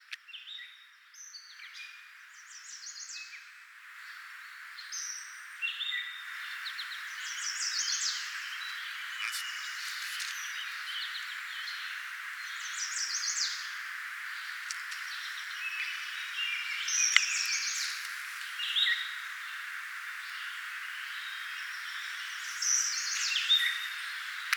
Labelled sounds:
American Redstart (Setophaga ruticilla)
- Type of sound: song
- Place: New Jersey (near Mountainside), Union County, New Jersey, United States
- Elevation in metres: 100
- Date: 2017-05-27 09:00